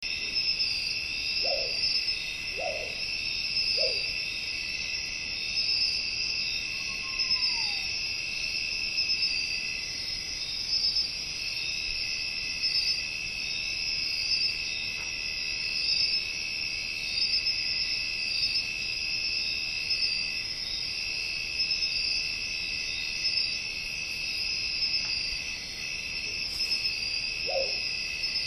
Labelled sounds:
Mottled Owl (Strix virgata)
- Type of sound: song
- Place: El Ocotal, Yuscarán, El Paraiso, Honduras
- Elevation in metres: 1100
- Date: 2014-07-01 20:30
- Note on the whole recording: Bird was calling from about 8m high in the canopy of a large mango tree